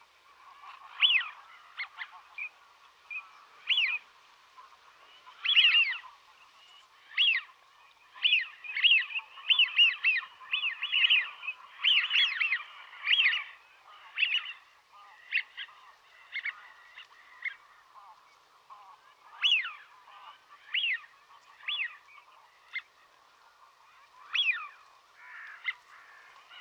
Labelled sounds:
Eurasian Wigeon (Mareca penelope)
- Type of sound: call, nocturnal flight call, song
- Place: Arrondissement de Sarrebourg-Château-Salins (near Tarquimpol), Moselle, Grand Est, France
- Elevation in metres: 220
- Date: 2023-02-12 09:00